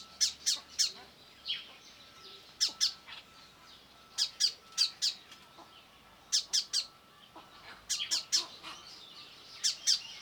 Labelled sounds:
Beautiful Sunbird (Cinnyris pulchellus)
- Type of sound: song